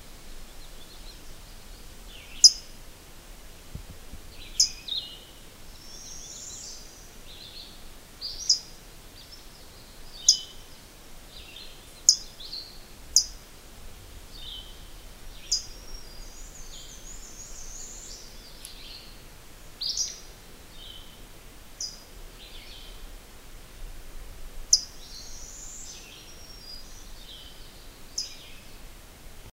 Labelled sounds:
Hooded Warbler (Setophaga citrina)
- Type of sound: call